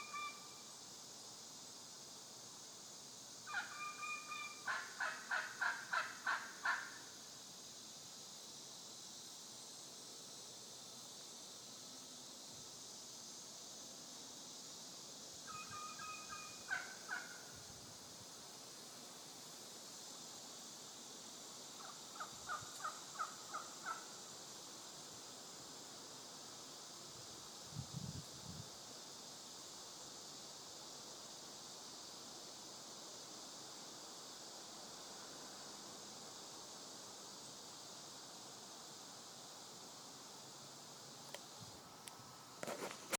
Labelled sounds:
Wild Turkey (Meleagris gallopavo)
- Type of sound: call